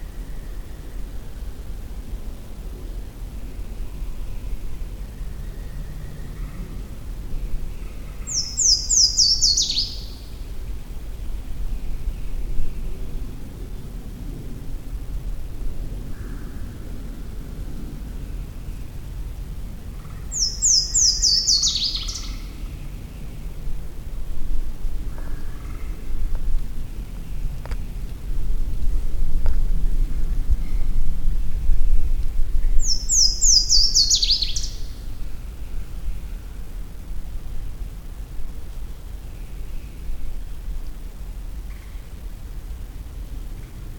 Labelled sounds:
Louisiana Waterthrush (Parkesia motacilla)
- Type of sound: song